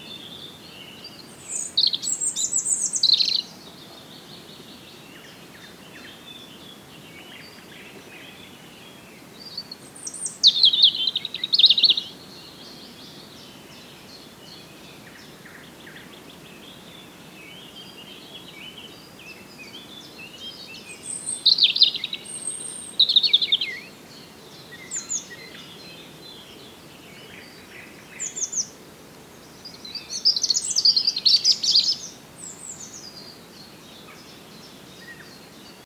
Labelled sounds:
European Robin (Erithacus rubecula)
- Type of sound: song